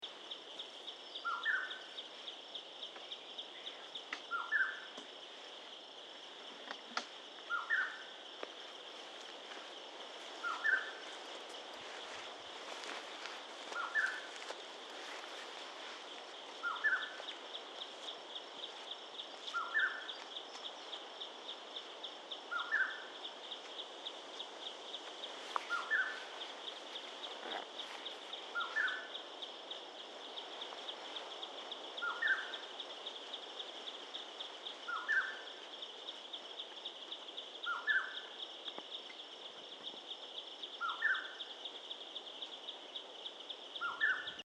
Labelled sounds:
Rusty-cheeked Scimitar Babbler (Erythrogenys erythrogenys)
- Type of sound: call
- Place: KM37.5 Jeep Track, Doi Inthanon National Park, Thailand
- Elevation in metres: 1700
- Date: 2016-10-30 08:30
- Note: Mystery - Lineated Barbet ? calling from tree in secondary forest area with lots of bamboo